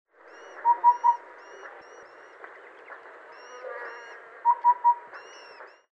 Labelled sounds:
Southern Boubou (Laniarius ferrugineus)
- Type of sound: song
- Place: Kurisa Moya, Tzaneen, Limpopo, South Africa
- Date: 2013-02-04 17:00